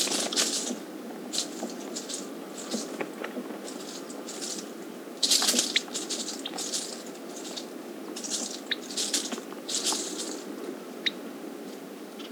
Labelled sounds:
Purple Finch (Haemorhous purpureus)